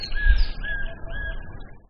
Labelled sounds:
African Hoopoe (Upupa africana)
- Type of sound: call
- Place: Kolwezi, Katanga, Congo (Democratic Republic)
- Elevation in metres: 1500
- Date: 2018-06-16 07:30
- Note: Small wooded area surrounded by miombo scrub. Three birds perched and flying about 7m above ground